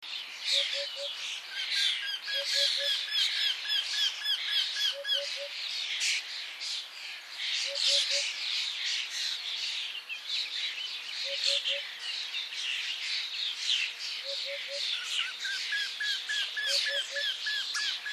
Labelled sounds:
Eurasian Wryneck (Jynx torquilla)
- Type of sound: song
- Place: Betzental (near Ihringen), Breisgau-Hochschwarzwald, Freiburg, Baden-Württemberg, Germany
- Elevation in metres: 240
- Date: 2020-05-19 09:01